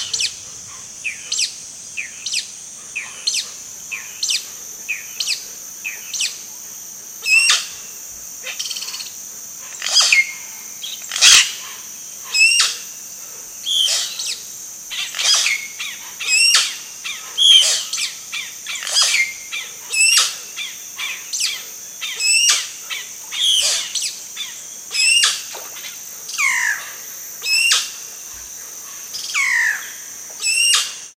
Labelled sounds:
Yellow-rumped Cacique (Cacicus cela)
- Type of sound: song